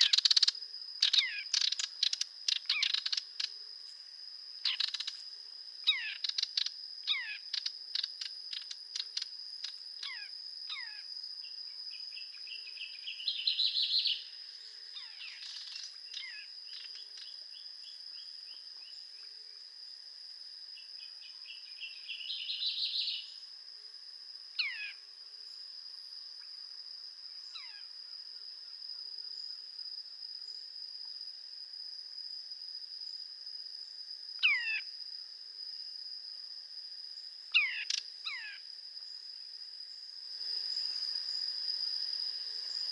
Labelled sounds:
Moustached Wren (Pheugopedius genibarbis)